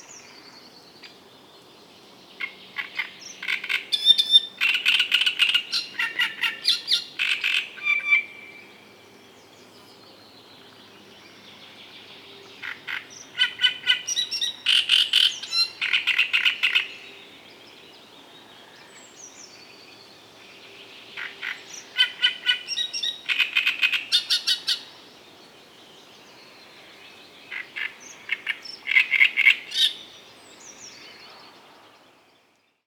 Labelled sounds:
Great Reed Warbler (Acrocephalus arundinaceus)
- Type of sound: song